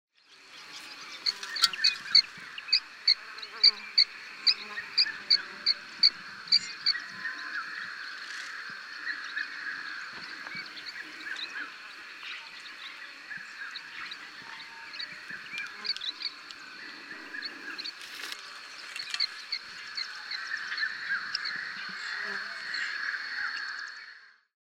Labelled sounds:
Quailfinch (Ortygospiza atricollis)
- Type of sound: call
- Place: North of Kawambwa, Luapula province, Zambia
- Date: 2016-09-17 11:00